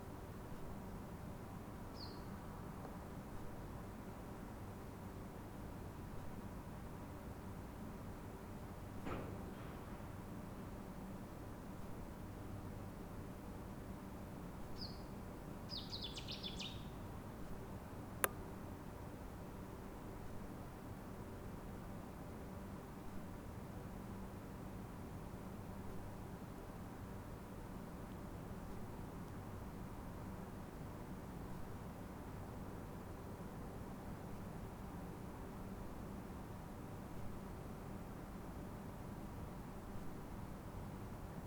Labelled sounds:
Cetti's Warbler (Cettia cetti)
- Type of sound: song
- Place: Toulouse, Haute-Garonne, Occitanie, France
- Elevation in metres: 140
- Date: 2020-05-25 03:25
- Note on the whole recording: Heard at night, at the edge of the river Garonne, south of the city, with no or almost no human nearby. The bird is as the same place as XC562467, but 3 days later, the song turned to be a call (supposing it is the same bird). Note that I taped this one from the other side of the river (contrary to XC562467, for which I got as close as possible). I suppose it's the same nightingale, Luscinia megarhynchos, but I'd like to be sure. EDIT : Thanks to comments, it's now solved. Cetti's warbler, explosive song